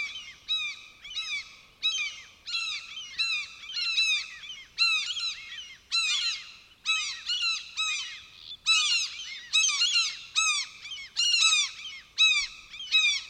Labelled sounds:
Common Gull (Larus canus)